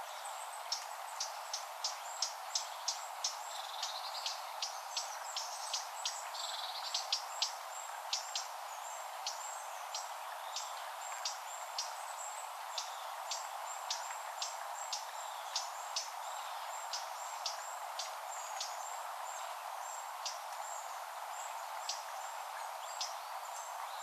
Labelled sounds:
Eurasian Blackcap (Sylvia atricapilla)
- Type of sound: alarm call